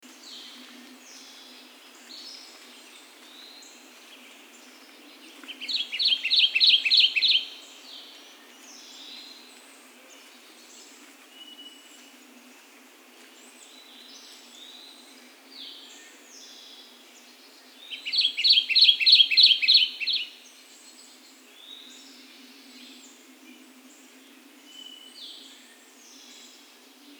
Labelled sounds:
Kentucky Warbler (Geothlypis formosa)
- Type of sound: song
- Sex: male
- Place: Brown County State Park, Brown County, Indiana, United States
- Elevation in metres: 280
- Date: 2017-07-03 15:05